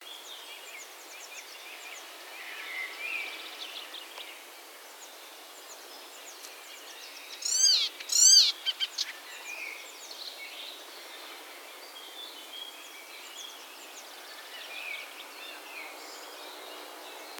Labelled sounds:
Icterine Warbler (Hippolais icterina)
- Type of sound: song
- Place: Gemeinde Schlins (near Schlins), Feldkirch, Vorarlberg, Austria
- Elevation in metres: 600
- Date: 2018-05-03
- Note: in a very dense shrub in a meadow (Magerwiese), on migration